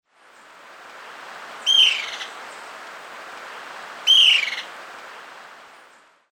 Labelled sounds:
Streak-headed Woodcreeper (Lepidocolaptes souleyetii)
- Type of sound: call
- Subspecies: esmeraldae
- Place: Esmeraldas: Playa de Oro, village and vicinity, Río Santiago, Ecuador
- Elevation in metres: 60